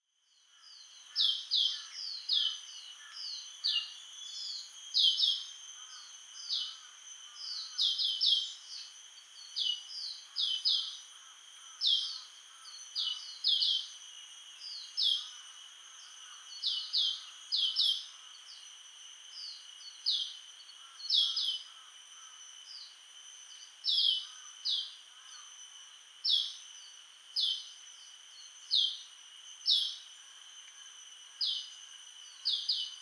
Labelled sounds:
Asian Glossy Starling (Aplonis panayensis)
- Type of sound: call
- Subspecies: strigata
- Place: Fort Canning Park, Singapore
- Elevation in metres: 20
- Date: 2022-06-27 15:30